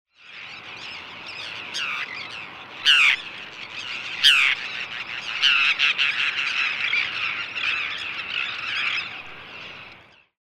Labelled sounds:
Forster's Tern (Sterna forsteri)
- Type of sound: flight call
- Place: Bolsa Chica Ecological Preserve, Huntington Beach, Orange County, California, United States
- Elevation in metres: 0
- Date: 2015-04-07 06:42
- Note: calling in flight with many more Forster's and Elegant Terns in background, near tern colonies